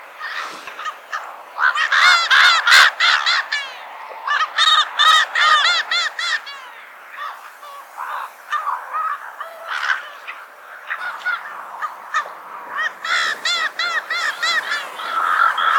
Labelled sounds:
Slender-billed Gull (Chroicocephalus genei)
- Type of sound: call
- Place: Hyères, Var, Provence-Alpes-Côte d'Azur, France
- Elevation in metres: 0
- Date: 2017-04-28 09:00